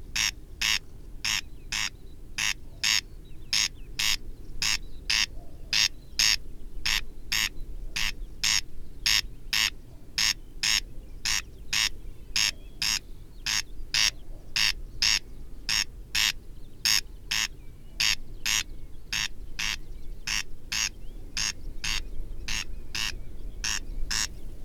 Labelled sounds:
Corn Crake (Crex crex)
- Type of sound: song